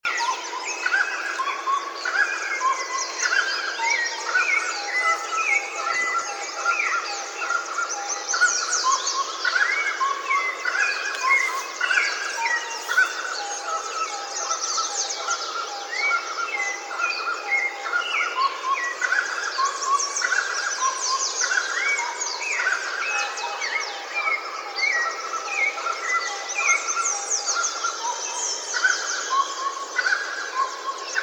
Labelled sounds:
Grey-cowled Wood Rail (Aramides cajaneus)
- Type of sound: song
- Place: Costa del Este, near Panama City, Panama
- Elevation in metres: 0
- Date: 2020-05-11 05:32